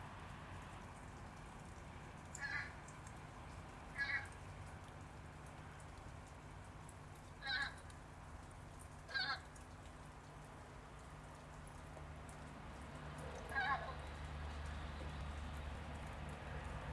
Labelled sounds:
Tundra Bean Goose (Anser serrirostris)
- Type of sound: nocturnal flight call
- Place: Jarrow, County Durham, Great Britain, United Kingdom
- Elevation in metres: 30
- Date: 2021-12-24 04:51